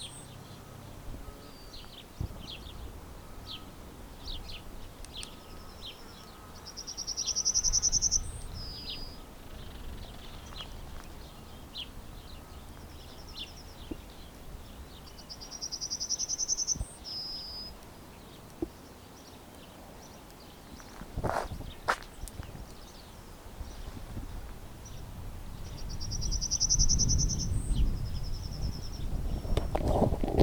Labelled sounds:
Yellowhammer (Emberiza citrinella)
- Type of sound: song